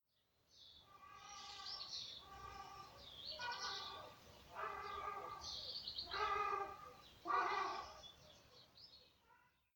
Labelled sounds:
Ruddy Shelduck (Tadorna ferruginea)
- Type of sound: flight call
- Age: adult
- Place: Cuenca Alta del Manzanares (near Soto del Real), Madrid, Comunidad de Madrid, Spain
- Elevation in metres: 950
- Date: 2020-04-04 08:30